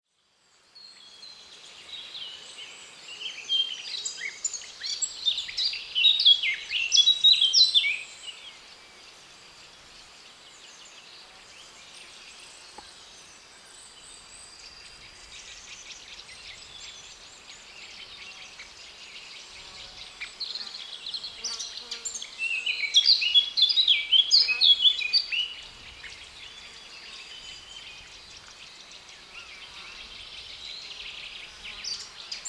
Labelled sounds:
Eurasian Blackcap (Sylvia atricapilla)
- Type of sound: song
- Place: Naturpark Stromberg-Heuchelberg, Baden-Württemberg, Germany
- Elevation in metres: 300
- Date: 2015-06-06